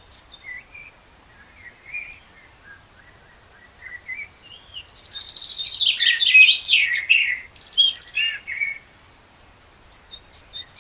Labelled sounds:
Common Blackbird (Turdus merula)
- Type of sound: song